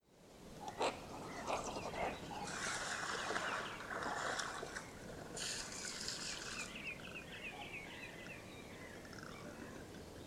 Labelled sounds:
Smew (Mergellus albellus)
- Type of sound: call, song
- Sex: female, male
- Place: Malå Municipality, Västerbottens län, Sweden
- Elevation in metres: 380
- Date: 2020-05-29 06:00
- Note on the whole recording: Intensive interaction between at least two birds, courtship display? Captured during unattended diurnal recording